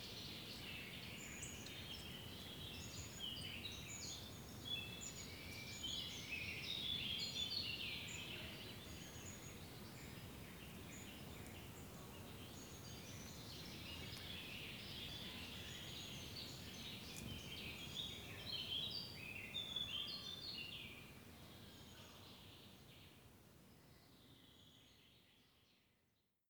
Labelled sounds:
Long-tailed Tit (Aegithalos caudatus)